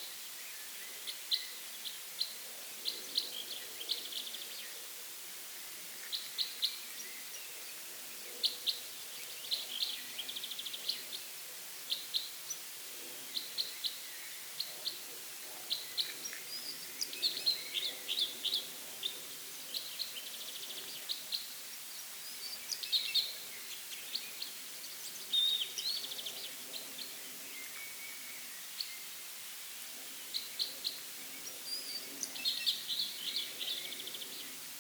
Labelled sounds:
Red Crossbill (Loxia curvirostra)